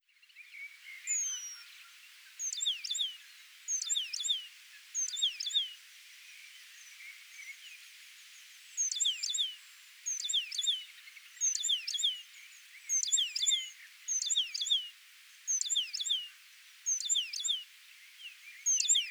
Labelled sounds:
Eurasian Penduline Tit (Remiz pendulinus)
- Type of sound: song
- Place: León (near Viloria de la Jurisdicción), León, Castilla y León, Spain
- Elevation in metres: 800
- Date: 2024-03-24 18:45